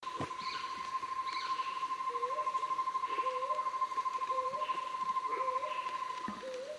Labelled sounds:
Asian Barred Owlet (Glaucidium cuculoides)
- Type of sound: song
- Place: Kaeng Krachan National Park, Ban Krang, KM 15-18, Phetchaburi, Thailand
- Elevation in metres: 320
- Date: 2015-01-29 05:00